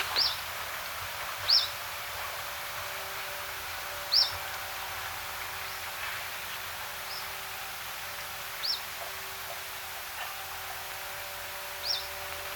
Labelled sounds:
Common Chiffchaff (Phylloscopus collybita)
- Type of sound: call
- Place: Mala Mlaka, City of Zagreb, Croatia
- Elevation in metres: 110
- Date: 2022-09-24 10:30